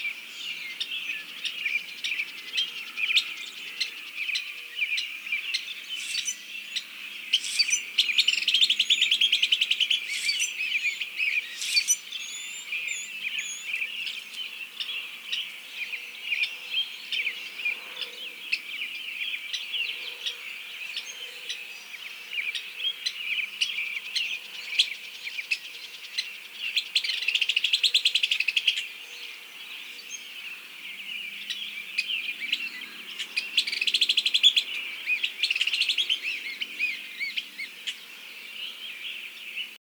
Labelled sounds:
Western Kingbird (Tyrannus verticalis)
- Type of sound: call